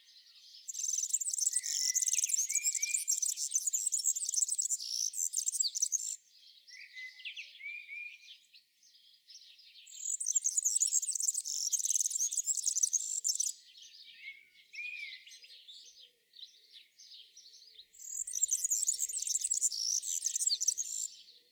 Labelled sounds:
European Serin (Serinus serinus)
- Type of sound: song